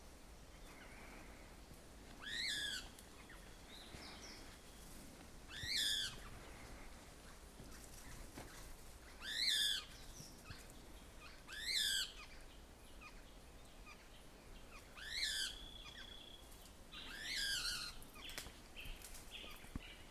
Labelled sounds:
Mountain Oriole (Oriolus percivali)
- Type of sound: call
- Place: Castle Forest, Mt Kenya, Kenya
- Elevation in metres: 2000
- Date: 2019-04-13 15:30